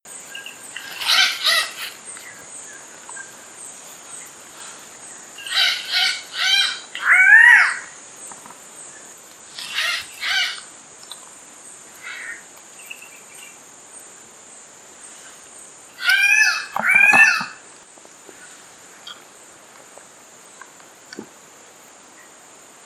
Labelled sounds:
Guianan Cock-of-the-rock (Rupicola rupicola)
- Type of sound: song
- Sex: male
- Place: Presidente Figueiredo, Amazonas, Brazil
- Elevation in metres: 70
- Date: 2019-07-31 16:34